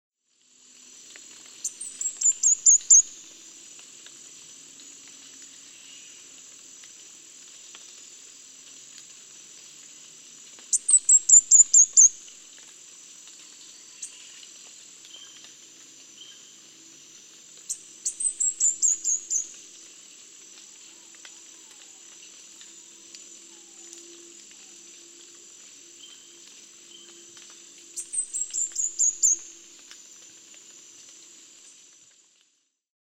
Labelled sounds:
Orange-bellied Flowerpecker (Dicaeum trigonostigma)
- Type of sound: song
- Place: Klias Forest Reserve, Sabah, Borneo, Malaysia
- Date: 2017-02-01 07:00